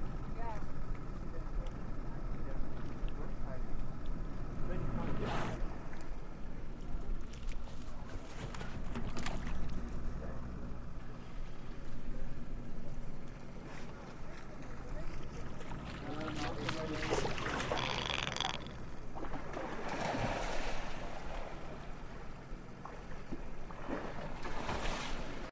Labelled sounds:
Swallow-tailed Gull (Creagrus furcatus)
- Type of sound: flight call